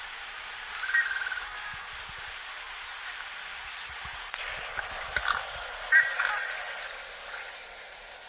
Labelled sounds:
Buff-necked Ibis (Theristicus caudatus)
- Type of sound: call
- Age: adult
- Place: Laguna Capitán, Hoffnungsau, Teniente Primero Manuel Irala Fernández, Presidente Hayes, Paraguay
- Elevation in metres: 120
- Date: 2001-08-20 16:00
- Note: Single call of one ibis at the end of the cut. Other species in the cut not identified